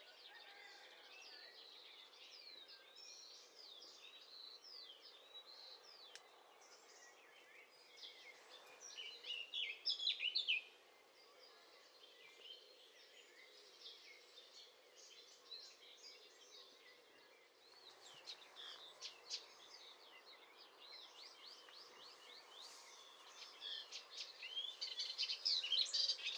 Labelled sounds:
Melodious Warbler (Hippolais polyglotta)
- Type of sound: song